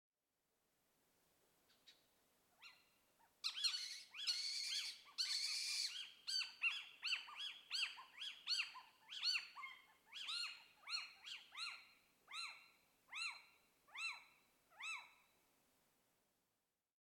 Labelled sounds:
Little Owl (Athene noctua)
- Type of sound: call
- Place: AWAGNE Centre (near Dinant), Namur, Région Wallonne, Belgium
- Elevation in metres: 280
- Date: 2022-10-12 04:00